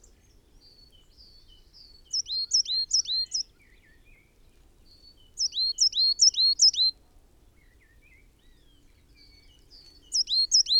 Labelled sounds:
Coal Tit (Periparus ater)